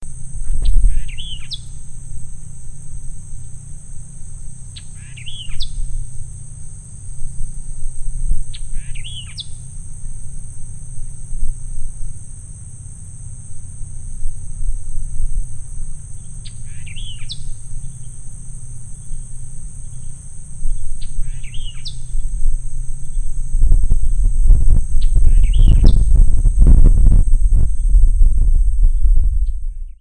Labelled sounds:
White-eyed Vireo (Vireo griseus)
- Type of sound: song
- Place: Three Lakes WMA, Prairie Lakes Unit, Osceola Co., Florida, United States
- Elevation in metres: 20
- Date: 2016-10-01 08:30